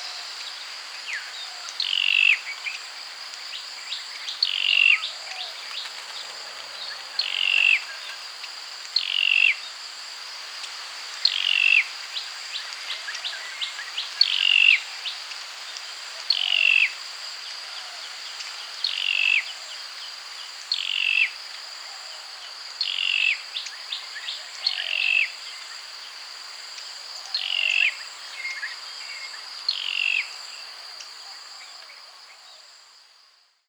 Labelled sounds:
Dark-necked Tailorbird (Orthotomus atrogularis)